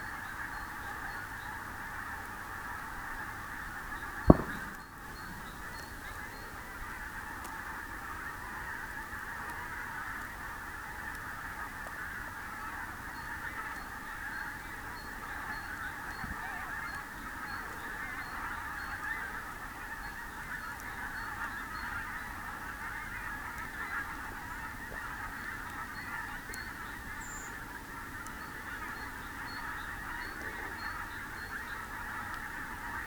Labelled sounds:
Pink-footed Goose (Anser brachyrhynchus)